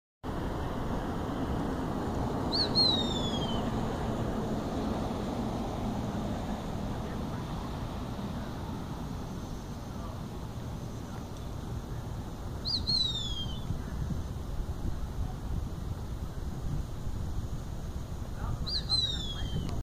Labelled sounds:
Mississippi Kite (Ictinia mississippiensis)
- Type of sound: call
- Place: Augusta University, United States
- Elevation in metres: 140
- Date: 2014-08-18 16:30